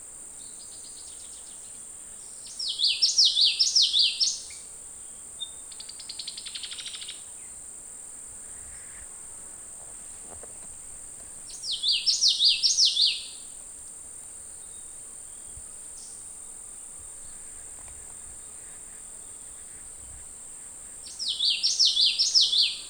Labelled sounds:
Abert's Towhee (Melozone aberti)
- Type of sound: song